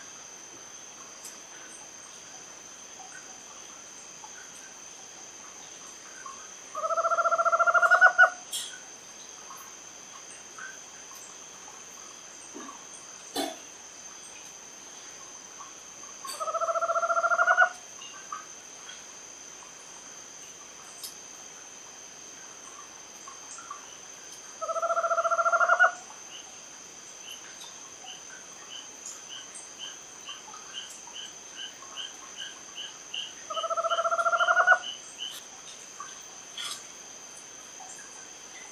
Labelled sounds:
Tropical Screech Owl (Megascops choliba)
- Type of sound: song